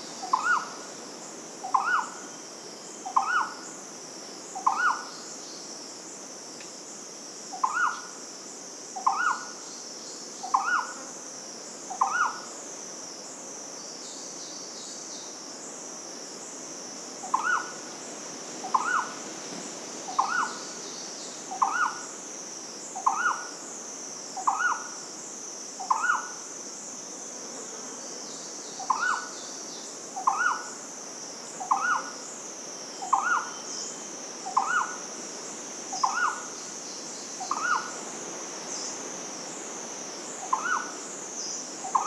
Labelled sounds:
Necklaced Barbet (Psilopogon auricularis)
- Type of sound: song